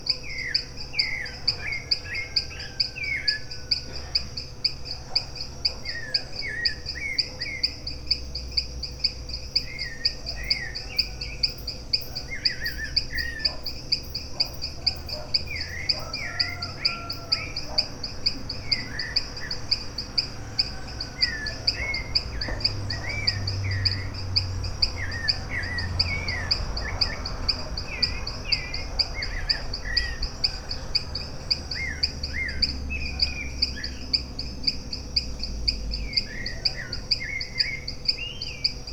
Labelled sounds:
Pale-breasted Thrush (Turdus leucomelas)
- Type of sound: song
- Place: Abuna, BR, Bolivia
- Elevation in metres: 150
- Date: 2005-11-09 05:28
- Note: track T368. Habitat: Village edge. Weather: Clear, humid. Perch height: 20m. Distance to observer: 30m. Id-ed by: Voice; not seen. Sex of main vocalizer: M. Number vocalizing: 1